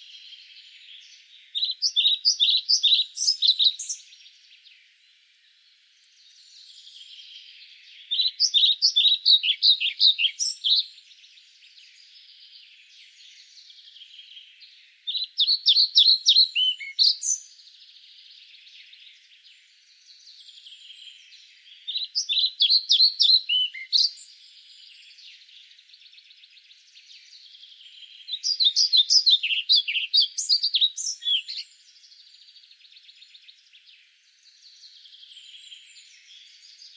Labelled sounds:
European Pied Flycatcher (Ficedula hypoleuca)
- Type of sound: song